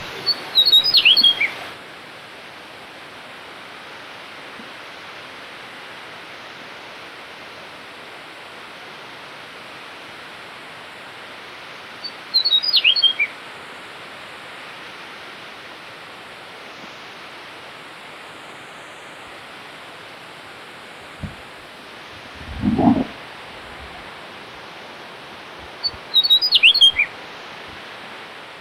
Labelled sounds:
Javan Tesia (Tesia superciliaris)
- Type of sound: song
- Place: Gunung Gede National Park, Java, Indonesia
- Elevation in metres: 2075
- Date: 1996-04-10